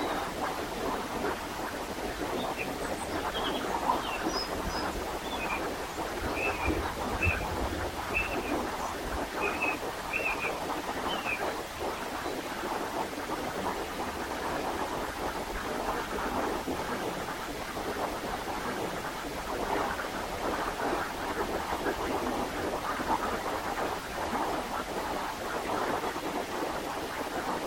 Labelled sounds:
Semicollared Flycatcher (Ficedula semitorquata)